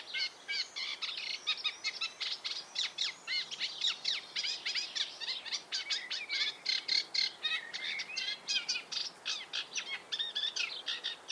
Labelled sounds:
Eurasian Reed Warbler (Acrocephalus scirpaceus)
- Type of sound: song